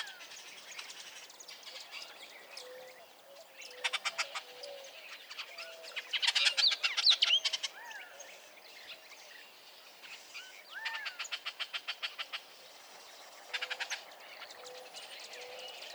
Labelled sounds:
Bullock's Oriole (Icterus bullockii)